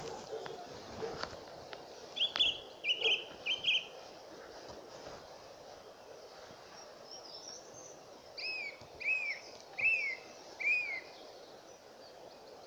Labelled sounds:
Song Thrush (Turdus philomelos)
- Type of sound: song
- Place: Montaña Central (near Mieres del Camino), Asturias, Principado de Asturias, Spain
- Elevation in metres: 220
- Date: 2016-03-13 11:00
- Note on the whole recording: Zorzal Común Naturaleza, Flora y Fauna